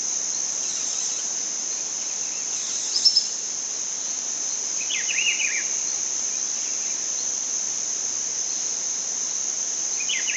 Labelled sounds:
Rufous-browed Peppershrike (Cyclarhis gujanensis)
- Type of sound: song